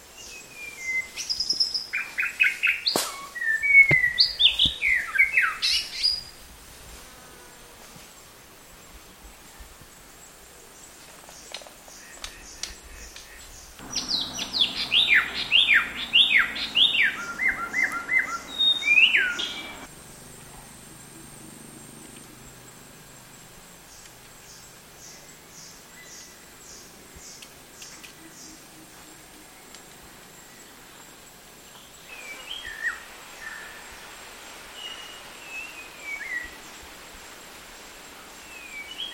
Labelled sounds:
White-vented Shama (Copsychus niger)